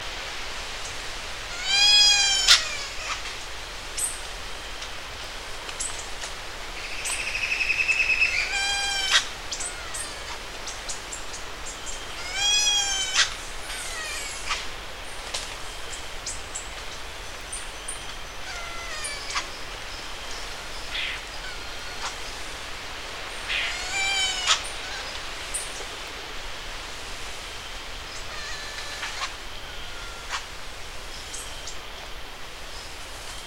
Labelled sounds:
Strong-billed Woodcreeper (Xiphocolaptes promeropirhynchus)
- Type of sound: call
- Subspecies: procerus
- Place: Cerro de Paja, Carabobo, Venezuela
- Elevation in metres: 1200
- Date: 2002-08-09 08:00
- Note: ID certainty 100%. (Archiv. tape 159 side B track 37 seq. A)